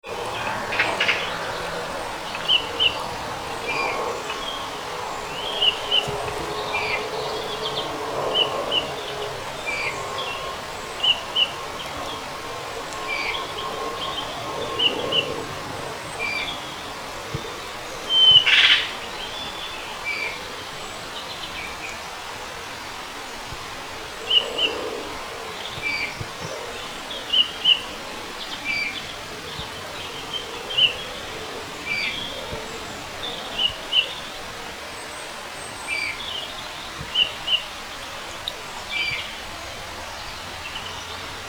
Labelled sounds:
Eurasian Bullfinch (Pyrrhula pyrrhula)
- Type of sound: call, song
- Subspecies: pileata
- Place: Clandon, Surrey, United Kingdom
- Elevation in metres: 145
- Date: 2009-02-28 13:00